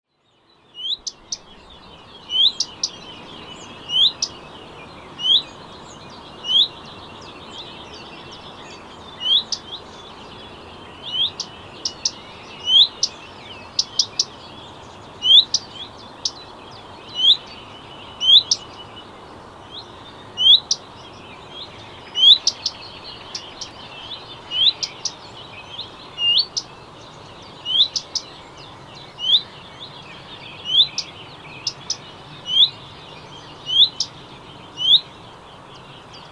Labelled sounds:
Common Redstart (Phoenicurus phoenicurus)
- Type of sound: alarm call, call
- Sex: male
- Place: Viernheimer Heide, Lampertheim, Hessen, Germany
- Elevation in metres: 100
- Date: 2017-06-15 05:48
- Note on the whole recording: Bird warning on presence of recordist. Very probably in the vicinity of nest. Bird moving low through a patch of pines on a sandy forest clearing. Recording Equipment: Sennheiser ME 67, Sounddevices 702